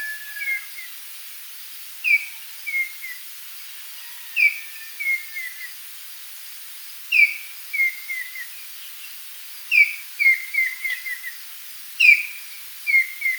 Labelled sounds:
Blue-breasted Kingfisher (Halcyon malimbica)
- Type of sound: song